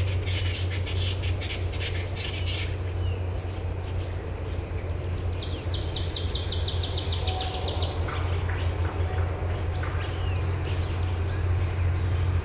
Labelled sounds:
Olive Sparrow (Arremonops rufivirgatus)
- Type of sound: song